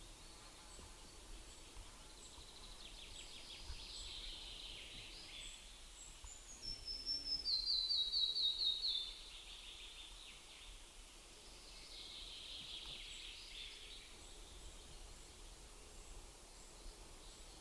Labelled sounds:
Red-breasted Flycatcher (Ficedula parva)
- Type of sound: song